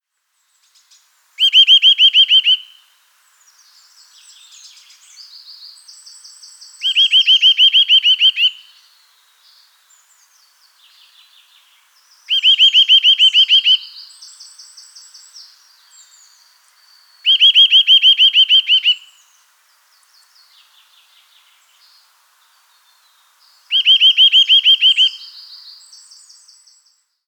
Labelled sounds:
Eurasian Nuthatch (Sitta europaea)
- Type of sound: song
- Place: Verdalsora, Verdal, Nord-Trøndelag, Norway
- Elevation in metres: 0
- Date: 2016-04-03 06:00